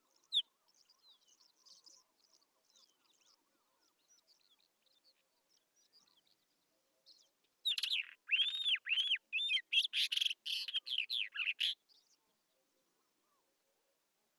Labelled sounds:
Isabelline Wheatear (Oenanthe isabellina)
- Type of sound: song